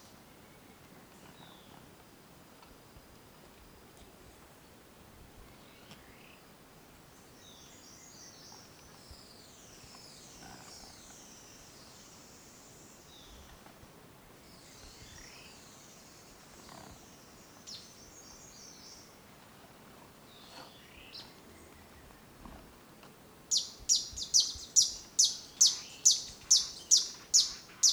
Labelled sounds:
Brown Violetear (Colibri delphinae)
- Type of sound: song